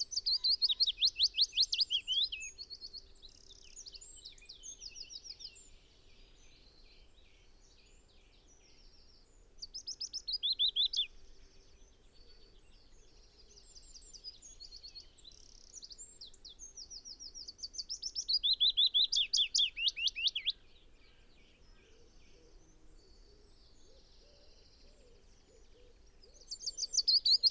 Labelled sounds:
Willow Warbler (Phylloscopus trochilus)
- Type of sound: song